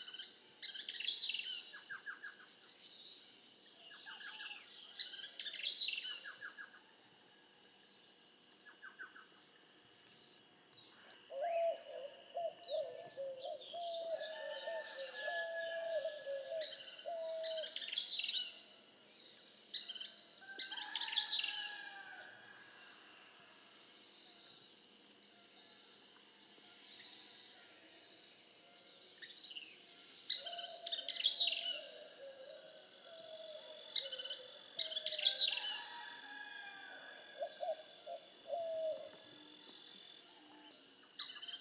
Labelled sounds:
Thick-billed Kingbird (Tyrannus crassirostris)
- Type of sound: dawn song